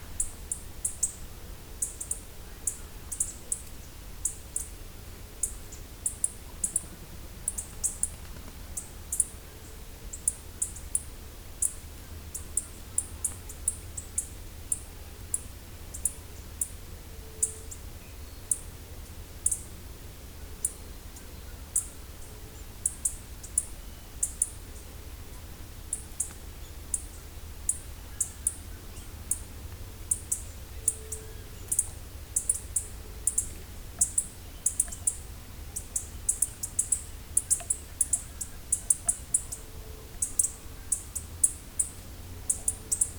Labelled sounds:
Blue-black Grassquit (Volatinia jacarina)
- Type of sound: call
- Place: Taquaral de Goiás, Taquaral de Goiás, Goiás, Brazil
- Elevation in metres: 750
- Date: 2023-06-22 6:57